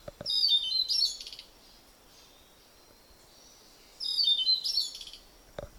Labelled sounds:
Black-headed Nightingale-Thrush (Catharus mexicanus)
- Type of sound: song
- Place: TCU Research Station, Costa Rica
- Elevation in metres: 700
- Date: 2011-03-18 06:45
- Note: primary forest, singing from fallen log, more aggitated sounding song and movements than usual